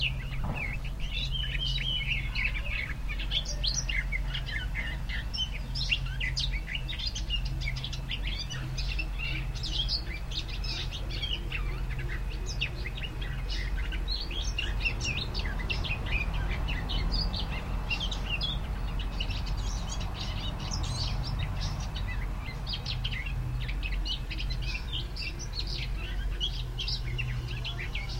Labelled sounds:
Garden Warbler (Sylvia borin)
- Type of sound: song
- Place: Graaff-Reinet, Western District, Eastern Cape, South Africa
- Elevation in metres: 800
- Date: 2014-11-22 08:00